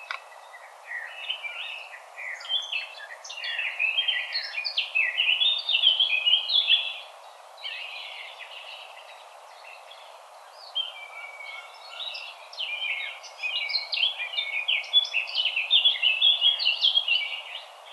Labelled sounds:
Eurasian Blackcap (Sylvia atricapilla)
- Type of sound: song